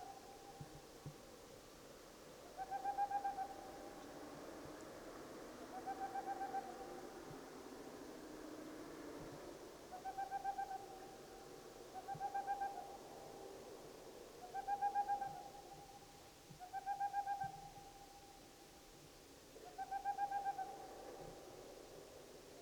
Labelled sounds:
Boreal Owl (Aegolius funereus)
- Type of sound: song